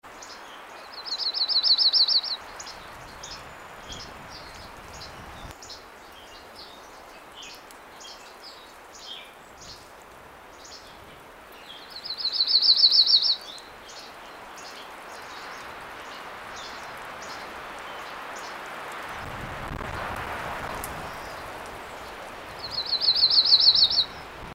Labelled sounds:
Myrtle Warbler (Setophaga coronata)
- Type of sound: song
- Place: Clingman's Dome, Great Smoky Mountains National Park, North Carolina, United States
- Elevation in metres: 2000
- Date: 2013-06-01 07:30